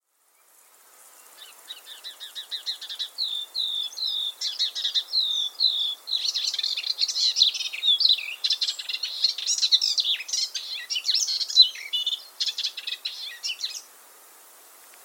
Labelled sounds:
Melodious Warbler (Hippolais polyglotta)
- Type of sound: song
- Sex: male
- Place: Pinhal da Gelfa (near Vila Praia de Âncora), Caminha, Viana do Castelo, Portugal
- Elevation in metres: 10
- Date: 2022-05-21 12:19